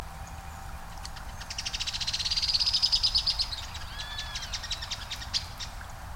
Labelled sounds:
Greenish Tyrannulet (Phyllomyias virescens)
- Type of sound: song
- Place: Candiota, Rio Grande do Sul, Brazil
- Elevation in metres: 220
- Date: 2015-07-13 10:00